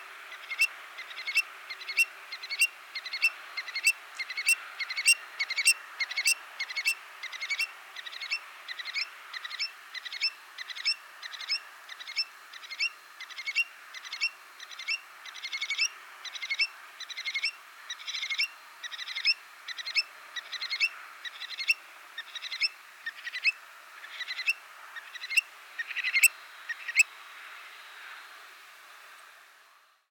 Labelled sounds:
Eurasian Stone-curlew (Burhinus oedicnemus)
- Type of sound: call